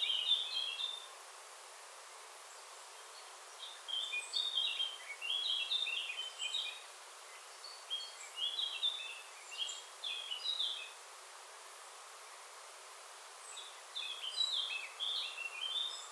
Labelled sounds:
Eurasian Blackcap (Sylvia atricapilla)
- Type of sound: song